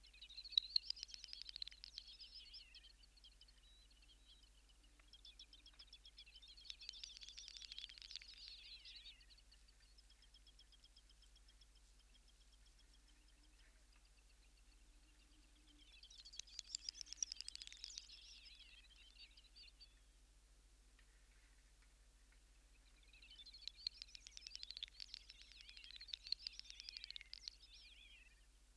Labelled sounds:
Great Snipe (Gallinago media)